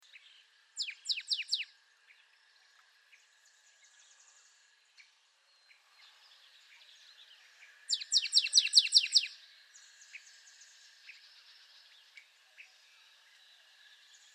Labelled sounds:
Canyon Towhee (Melozone fusca)
- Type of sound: song
- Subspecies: intermedia
- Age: adult
- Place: Tesia, Rio Mayo, Sonora, Mexico
- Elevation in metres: 50
- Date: 2019-07-20 06:35
- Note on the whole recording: singing while hopping on the ground foraging; several Rufous-winged Sparrow songs in the middle for confusion